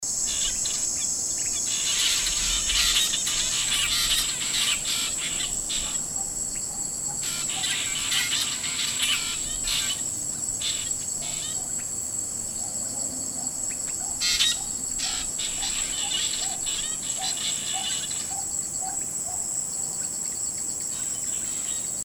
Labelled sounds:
Black Drongo (Dicrurus macrocercus)
- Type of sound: call
- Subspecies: harterti
- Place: Xinshi District, Tainan City, Taiwan
- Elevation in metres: 40
- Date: 2012-07-04 19:00
- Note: chorus at dusk